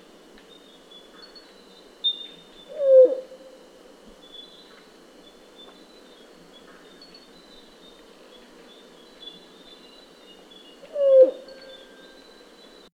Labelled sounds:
Zigzag Heron (Zebrilus undulatus)
- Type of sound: song